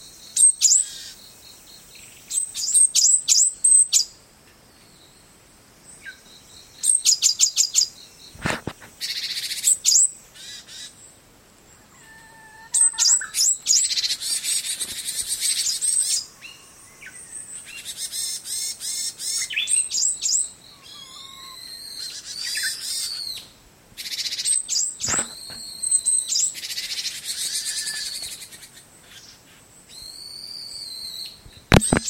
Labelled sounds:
Japanese Tit (Parus minor)
- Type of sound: alarm call